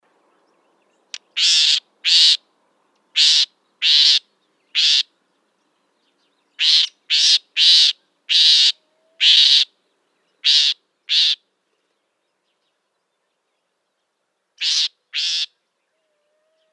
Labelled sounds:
Loggerhead Shrike (Lanius ludovicianus)
- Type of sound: call, song
- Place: Rodeo, Hidalgo County, New Mexico, United States
- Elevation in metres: 1200
- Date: 2014-10-12 07:00
- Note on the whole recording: calling and singing from an exposed perch at close range; migrant or winterer at this location; long gap in the middle